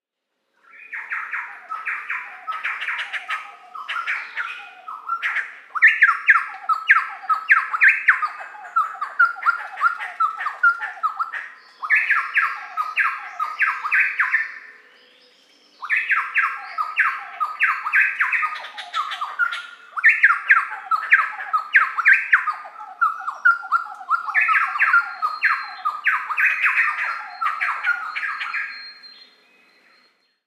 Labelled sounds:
Chowchilla (Orthonyx spaldingii)
- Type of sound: song
- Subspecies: melasmenus
- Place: Mount Lewis National Park, Queensland, Australia
- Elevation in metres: 1100
- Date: 2017-01-19 07:00